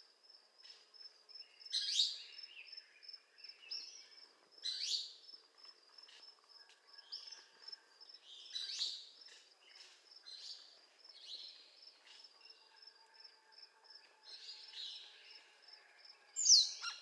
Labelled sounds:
Rose-throated Becard (Pachyramphus aglaiae)
- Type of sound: call